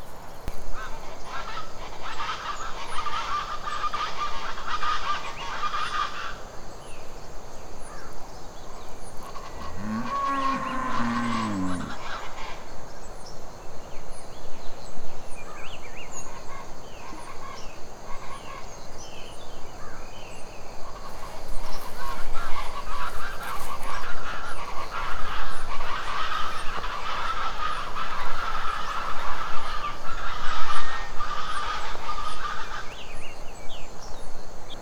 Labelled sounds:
Speckled Chachalaca (Ortalis guttata)
- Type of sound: song